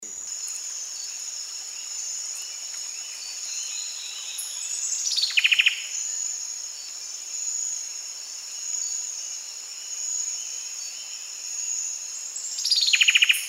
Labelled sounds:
Bay Wren (Cantorchilus nigricapillus)
- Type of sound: duet, song
- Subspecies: schottii
- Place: La Marea, Darien, Panama
- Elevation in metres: 325
- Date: 2009-01-21
- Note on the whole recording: Two birds with introductory song then duet, birds very close and loud